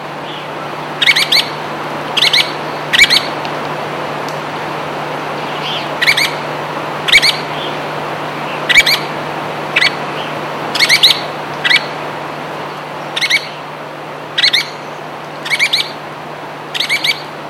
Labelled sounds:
Yellow-fronted Woodpecker (Melanerpes flavifrons)
- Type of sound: song
- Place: Iguaçu National Park, Paraná State, Brazil
- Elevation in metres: 200